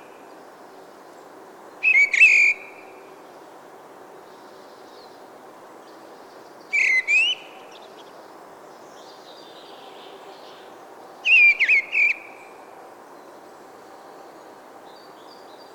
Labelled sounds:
Mistle Thrush (Turdus viscivorus)
- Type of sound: song